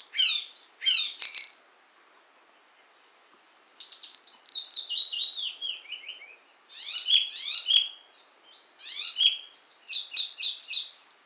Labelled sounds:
Icterine Warbler (Hippolais icterina)